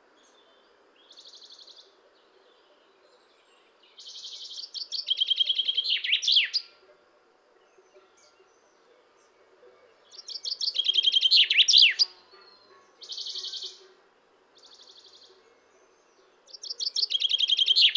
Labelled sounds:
Common Chaffinch (Fringilla coelebs)
- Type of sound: song